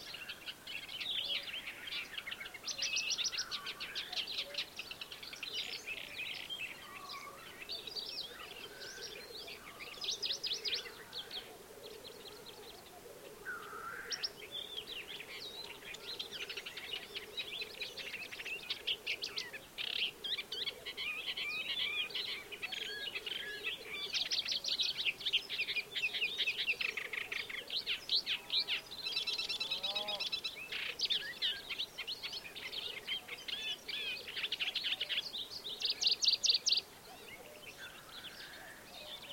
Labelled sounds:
Thick-billed Warbler (Arundinax aedon)
- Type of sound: song
- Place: Erdene, Töv, Mongolia
- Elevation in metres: 1600
- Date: 2017-06-02 08:00